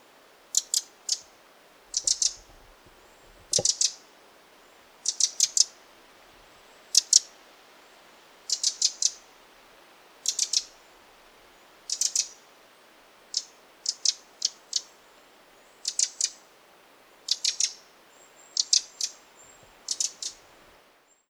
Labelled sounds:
Eurasian Wren (Troglodytes troglodytes)